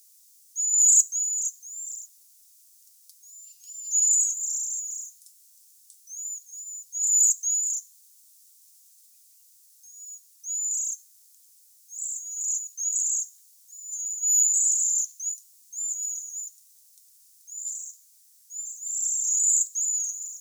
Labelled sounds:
Cedar Waxwing (Bombycilla cedrorum)
- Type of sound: alarm call, call, flight call, song
- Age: juvenile
- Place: Boulder, Boulder County, Colorado, United States
- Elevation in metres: 1600
- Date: 2015-11-01 07:58
- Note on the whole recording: The calls of 32 Cedar Waxwings in a tree at Walden Ponds, Boulder County, Colorado